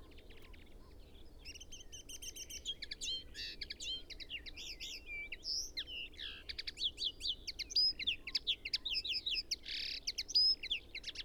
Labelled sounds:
Common Linnet (Linaria cannabina)
- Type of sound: song